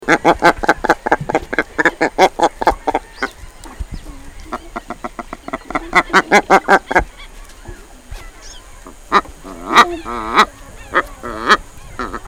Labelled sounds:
Orinoco Goose (Neochen jubata)
- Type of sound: call
- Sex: female
- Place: Carauari, State of Amazonas, Brazil
- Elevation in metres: 100
- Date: 2014-10-08 09:30